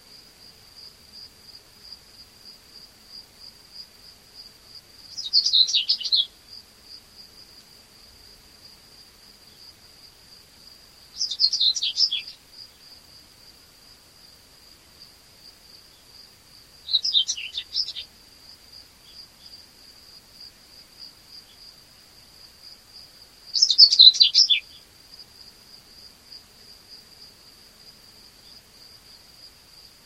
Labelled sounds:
Common Whitethroat (Curruca communis)
- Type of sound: song